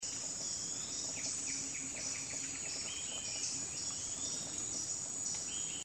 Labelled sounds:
Dugand's Antwren (Herpsilochmus dugandi)
- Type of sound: song
- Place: Puerto Asís, Putumayo, Colombia
- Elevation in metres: 280
- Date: 2018-05-05 07:00